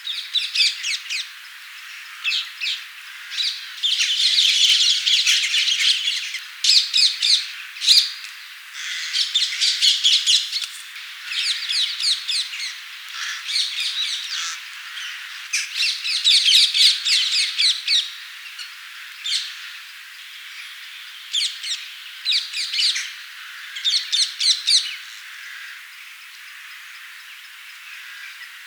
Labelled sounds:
Rose-ringed Parakeet (Psittacula krameri)
- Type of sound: call, flight call
- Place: Nancy, Meurthe-et-Moselle, Grand Est, France
- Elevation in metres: 200
- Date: 2017-02-06 18:00